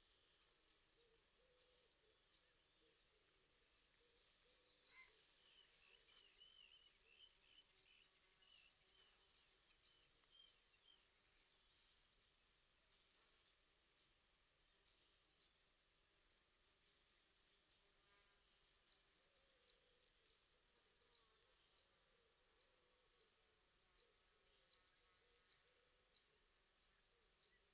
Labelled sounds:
Common Blackbird (Turdus merula)